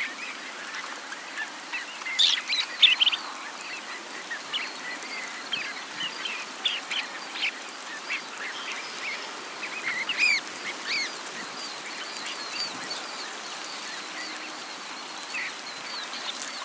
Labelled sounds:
Dunlin (Calidris alpina)
- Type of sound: call